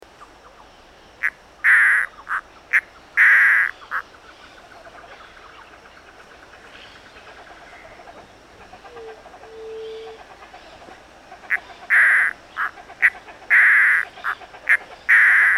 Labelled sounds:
Mato Grosso Antbird (Cercomacra melanaria)
- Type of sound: song
- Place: Pousada Piuval, Transpantaneira km 12, MT, Brazil
- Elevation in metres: 120
- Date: 2012-10-11 16:50
- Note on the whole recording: natural vocalizations; calls from a male bird perched low in a dense tangle in the middle of gallery forest